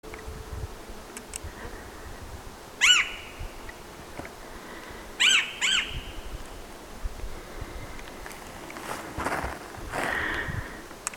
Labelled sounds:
Siberian Jay (Perisoreus infaustus)
- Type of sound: call
- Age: adult
- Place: Momskiy Natsional'nyy Ulus, Sakha Republic, Russian Federation
- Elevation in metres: 750
- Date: 2021-07-06 07:00